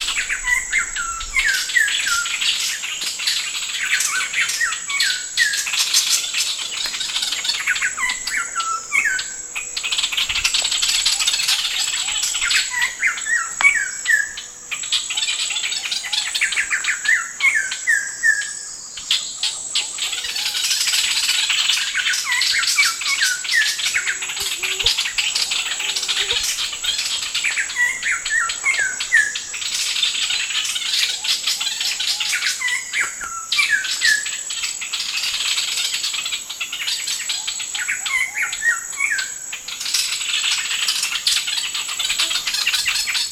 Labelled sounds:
Black-cheeked Ant Tanager (Habia atrimaxillaris)
- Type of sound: call, duet, song
- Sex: female, male
- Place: Dos Brazos, Puntarenas Province, Costa Rica
- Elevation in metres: 100
- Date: 2017-05-10 06:30
- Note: Vocalisations of a territorial pair given from the mid-story of mature forest